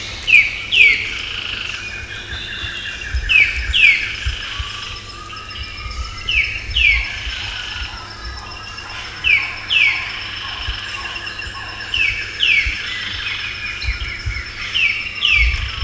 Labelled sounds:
Eastern Woodhaunter (Automolus subulatus)
- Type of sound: song
- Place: Cocha Cashu Biological Station, Manu National Park, Peru
- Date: 2001-09-18
- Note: several bursts with trill in between. Habitat: Evergreen lowland forest, Flood plain forest. Ref: CC8A552